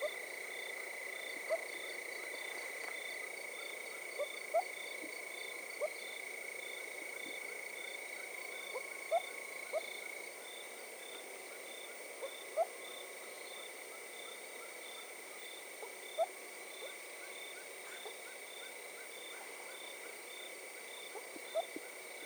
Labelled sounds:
Pauraque (Nyctidromus albicollis)
- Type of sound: call